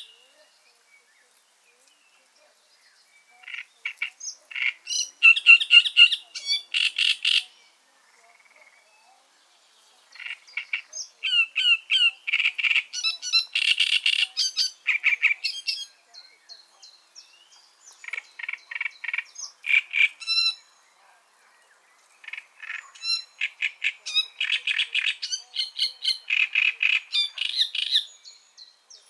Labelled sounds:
Great Reed Warbler (Acrocephalus arundinaceus)
- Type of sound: song